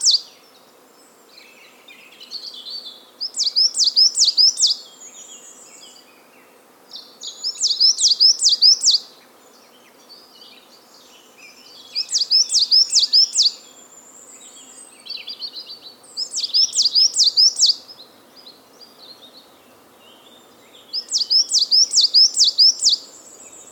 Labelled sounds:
Coal Tit (Periparus ater)
- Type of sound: song